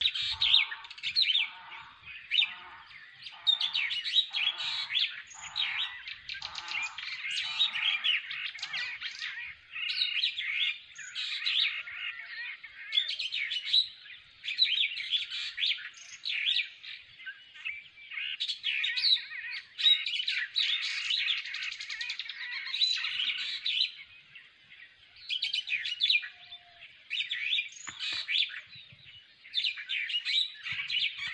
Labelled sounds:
Superb Starling (Lamprotornis superbus)
- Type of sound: song
- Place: Mandegee farm, oloitoktok, Kenya
- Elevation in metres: 1500
- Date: 2020-11-10 5:42